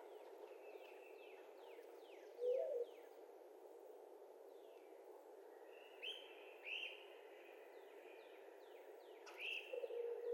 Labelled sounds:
Mourning Dove (Zenaida macroura)
- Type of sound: song